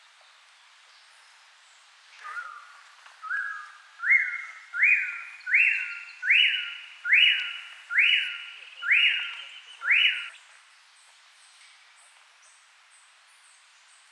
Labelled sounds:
Screaming Piha (Lipaugus vociferans)
- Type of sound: call
- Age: adult
- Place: below Sadiri Lodge, Bolivia
- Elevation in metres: 500
- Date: 2023-11-05 05:55
- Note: one loud building call series